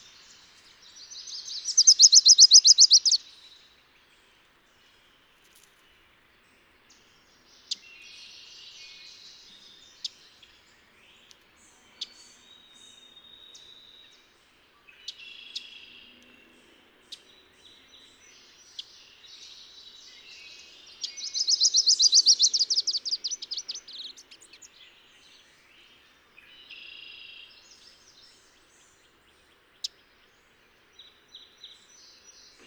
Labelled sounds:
Wilson's Warbler (Cardellina pusilla)